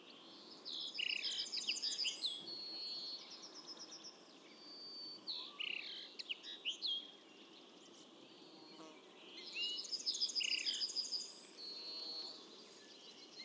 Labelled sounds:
Common Linnet (Linaria cannabina)
- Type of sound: song
- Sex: male
- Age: adult
- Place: Helgøya, Ringsaker, Hedmark, Norway
- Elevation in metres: 280
- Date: 2023-07-08 11:18